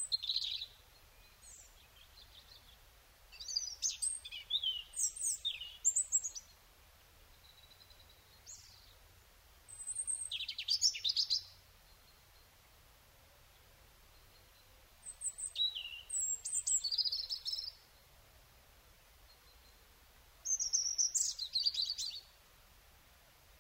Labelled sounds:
European Robin (Erithacus rubecula)
- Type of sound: song